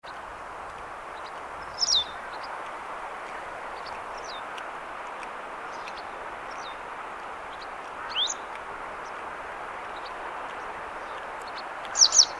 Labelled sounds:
White Wagtail (Motacilla alba)
- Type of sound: call, song
- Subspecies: alboides
- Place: Jakar, Bumthang, Bhutan
- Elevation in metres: 2600
- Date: 2012-11-15 07:30
- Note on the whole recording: three birds on a wire next to the lodge